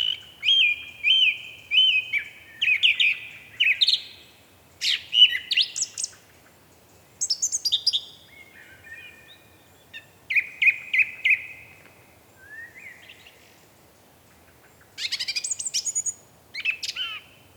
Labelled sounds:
Song Thrush (Turdus philomelos)
- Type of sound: song